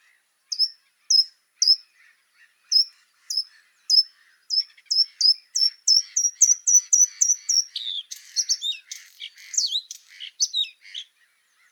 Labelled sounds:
Bluethroat (Luscinia svecica)
- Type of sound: song